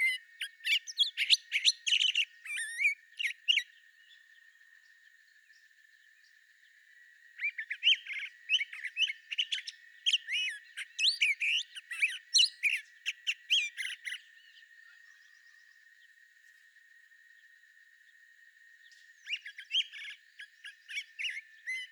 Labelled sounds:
Curve-billed Thrasher (Toxostoma curvirostre)
- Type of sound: song